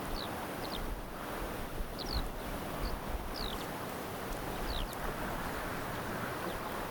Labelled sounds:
Eurasian Skylark (Alauda arvensis)
- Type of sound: flight call
- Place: Arrondissement de Lannion (near Pleubian), Côtes-d'Armor, Brittany, France
- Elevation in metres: 3
- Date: 2021-10-27 10:30